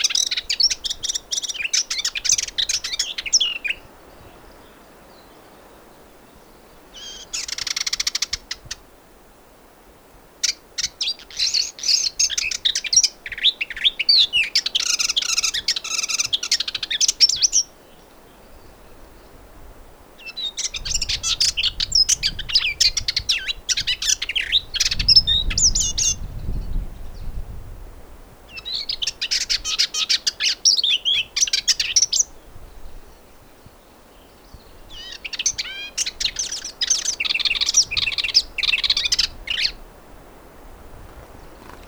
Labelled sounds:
Eastern Subalpine Warbler (Curruca cantillans)
- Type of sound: song